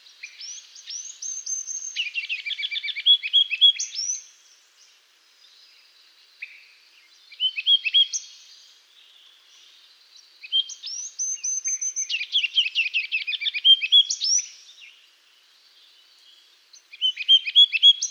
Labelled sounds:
Ruby-crowned Kinglet (Corthylio calendula)
- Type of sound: song